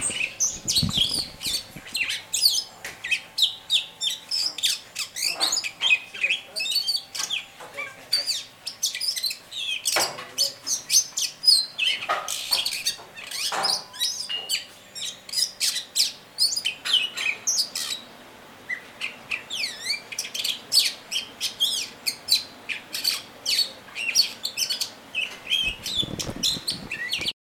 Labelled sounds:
Mocking Cliff Chat (Thamnolaea cinnamomeiventris)
- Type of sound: song